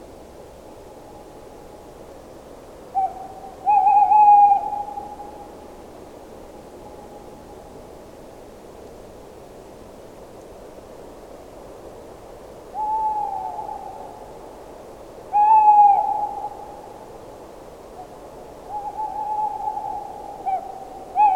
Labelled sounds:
Tawny Owl (Strix aluco)